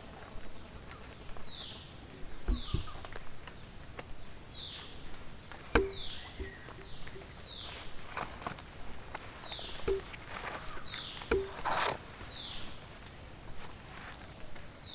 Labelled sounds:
Orange-breasted Trogon (Harpactes oreskios)
- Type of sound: song